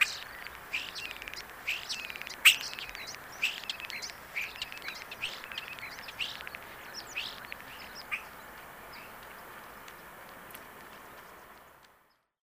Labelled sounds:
Common Starling (Sturnus vulgaris)
- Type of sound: song